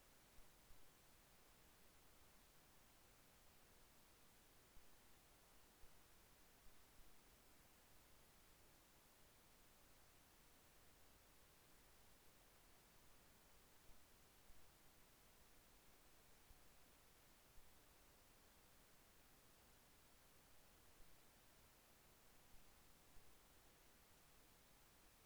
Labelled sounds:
Odontura glabricauda
- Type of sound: calling song